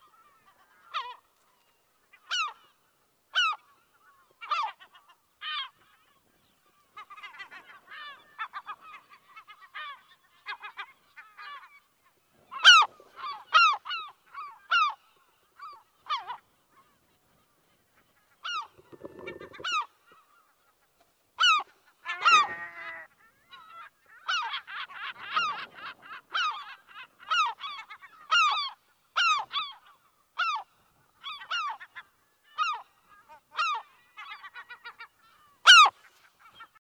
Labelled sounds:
European Herring Gull (Larus argentatus)
- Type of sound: alarm call